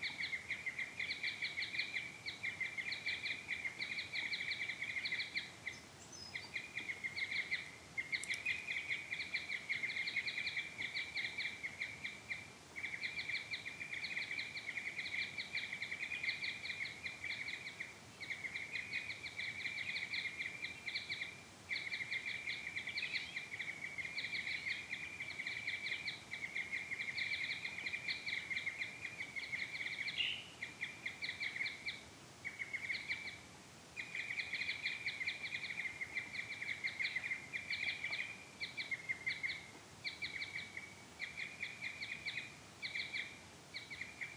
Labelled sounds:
Red Crossbill (Loxia curvirostra)